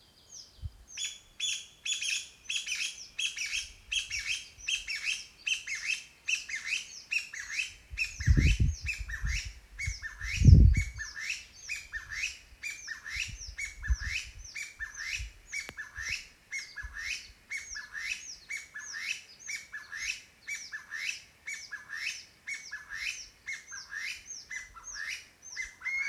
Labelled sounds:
Chinese Bamboo Partridge (Bambusicola thoracicus)
- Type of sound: call, duet, song
- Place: Emei Peak, Sanming, Fujian, China
- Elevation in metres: 1500
- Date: 2023-06-20 07:00